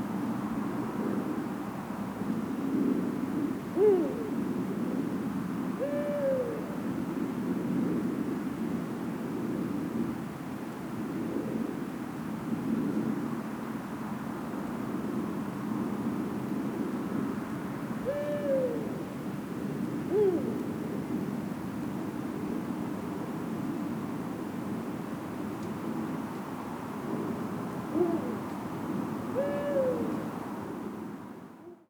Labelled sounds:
Eurasian Eagle-Owl (Bubo bubo)
- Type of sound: song